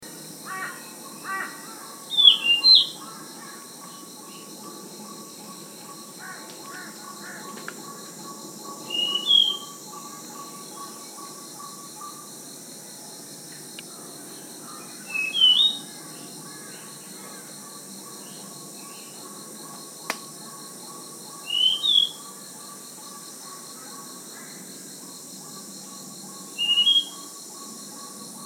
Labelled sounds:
Ryukyu Flycatcher (Ficedula owstoni)
- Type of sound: song
- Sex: male
- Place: Ishigaki, Okinawa Prefecture, Japan
- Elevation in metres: 90
- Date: 2013-06-12 09:02
- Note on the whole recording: Sometimes split as Ficedula owstoni Ryukyu (or Owston's) Flycatcher. Singing from understory in deciduous woodland valley close to a small stream. Same male as on XC156249, XC156250, XC156252